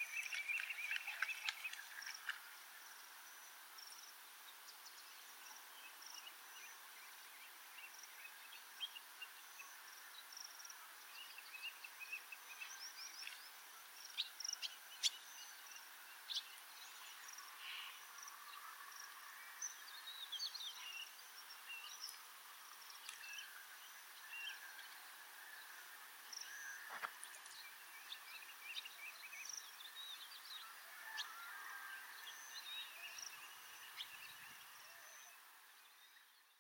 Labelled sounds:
Red-chested Swallow (Hirundo lucida)
- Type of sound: call